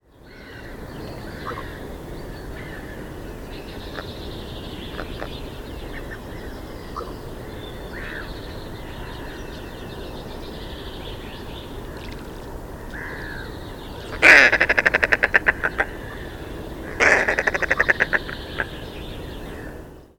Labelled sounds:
Common Merganser (Mergus merganser)
- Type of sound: call
- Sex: female, male
- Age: adult, uncertain
- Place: Uppsala, Uppsala, Uppsala län, Sweden
- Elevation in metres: 0
- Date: 2022-04-10 08:15
- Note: Male calling softly a few times followed by the females more explosive calls at the end. Telinga mono parabolic + LS-P2